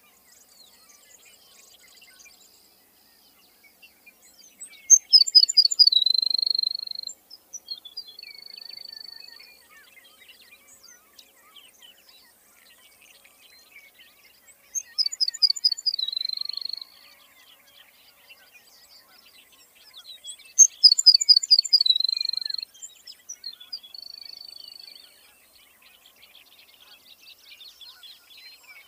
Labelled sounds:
Baird's Sparrow (Centronyx bairdii)
- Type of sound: song